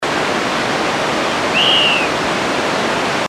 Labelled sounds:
Yellow-bellied Elaenia (Elaenia flavogaster)
- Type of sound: call
- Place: Machu Picchu, Cuzco, Peru
- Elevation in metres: 2200
- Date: 2008-12-07 08:00